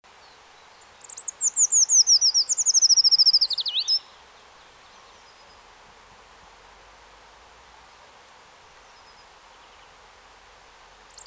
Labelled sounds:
Eurasian Treecreeper (Certhia familiaris)
- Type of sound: song
- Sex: male
- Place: Łomianki (near Gmina Łomianki), Warsaw West County, Masovian Voivodeship, Poland
- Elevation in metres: 80
- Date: 2013-04-10 13:00